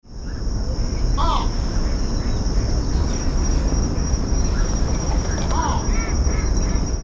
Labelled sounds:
Eurasian Bittern (Botaurus stellaris)
- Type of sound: flight call
- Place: Beitou District (near Taipei), Taipei City, Taiwan
- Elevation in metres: 0
- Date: 2017-03-20 18:30